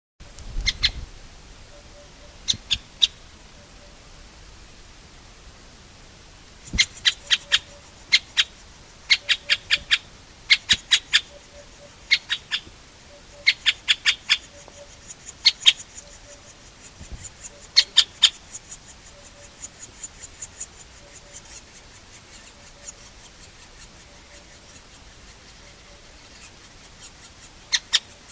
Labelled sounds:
Middle Spotted Woodpecker (Dendrocoptes medius)
- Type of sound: alarm call, begging call, call
- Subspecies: medius
- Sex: female
- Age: juvenile
- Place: Belchovi nivi, Strelcha, Pazardzhik Province, Bulgaria
- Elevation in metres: 600
- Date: 2015-06-03 14:15